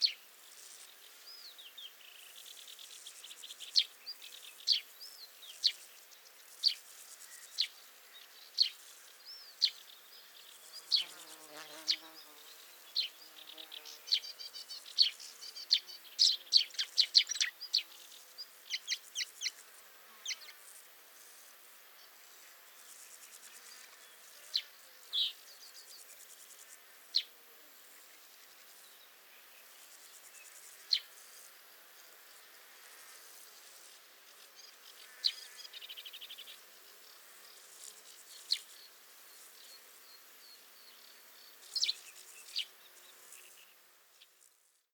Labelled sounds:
Eurasian Tree Sparrow (Passer montanus)
- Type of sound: call